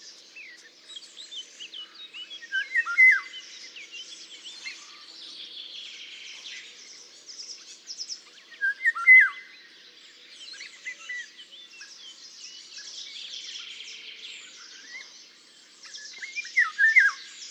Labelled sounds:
Eurasian Golden Oriole (Oriolus oriolus)
- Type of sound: song